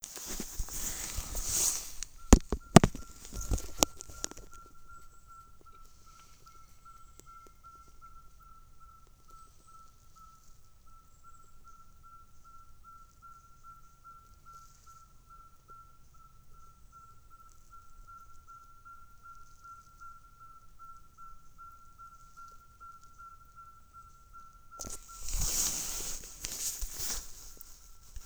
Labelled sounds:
Northern Saw-whet Owl (Aegolius acadicus)
- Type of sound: song
- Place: Sultan, Snohomish County, Washington, United States
- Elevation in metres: 220
- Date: 2023-02-01 07:30
- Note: Toot series, heard a few minutes before dawn, at close range. Next to a lake in a heavily forested area. I was not able to get a visual on the bird